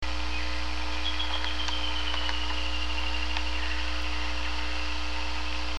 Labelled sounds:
Russet-crowned Crake (Rufirallus viridis)
- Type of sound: song
- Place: Praia do Gamela, Sirinhaém, Pernambuco, Brazil
- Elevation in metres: 0
- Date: 2006-02-28 9:00
- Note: Edge of mangroove